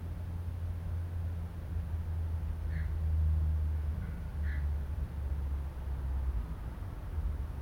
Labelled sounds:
Black-crowned Night Heron (Nycticorax nycticorax)
- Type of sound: nocturnal flight call
- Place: Bodegraven, Bodegraven-Reeuwijk, Zuid-Holland, Netherlands
- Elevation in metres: 0
- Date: 2020-05-07 01:36
- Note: another mystery to me.... Any suggestions?